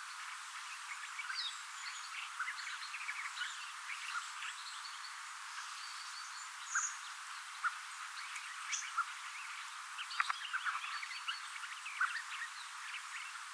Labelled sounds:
Fieldfare (Turdus pilaris)